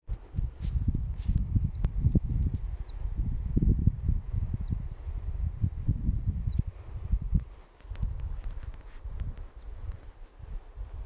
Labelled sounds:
Iberian Chiffchaff (Phylloscopus ibericus)
- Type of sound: call
- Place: Arrondissement des Sables-d'Olonne (near Île d'Yeu), Vendée, Pays de la Loire, France
- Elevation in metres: 10
- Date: 2021-09-29 18:30